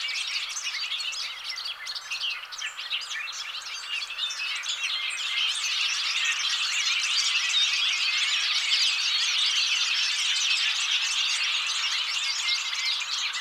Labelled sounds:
Bobolink (Dolichonyx oryzivorus)
- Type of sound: song